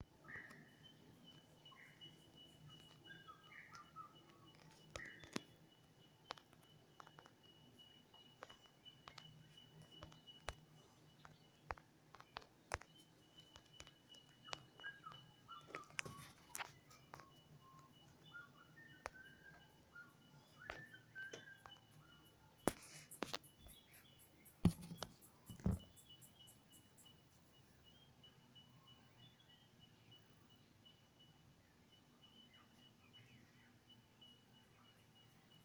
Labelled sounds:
Grey Butcherbird (Cracticus torquatus)
- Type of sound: song
- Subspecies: torquatus
- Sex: female, male
- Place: Faulconbridge, Blue Mountains City Council, New South Wales, Australia
- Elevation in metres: 440
- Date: 2018-12-17 07:42
- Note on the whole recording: Superb lyrebird, eastern yellow robin then grey butcherbirds from the start and to the end. Pied currawong 0:27, distant Channel-billed cuckoo 0:40 Insect 0:58, cicada? Red eyes are most common, seen one green grocer and a silver princess. Eastern spinebill 1:20